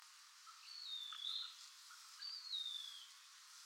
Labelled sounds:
Cooper's Hawk (Accipiter cooperii)
- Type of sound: call
- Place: Young, Gila County, Arizona, United States
- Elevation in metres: 1500
- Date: 2019-08-10 10:40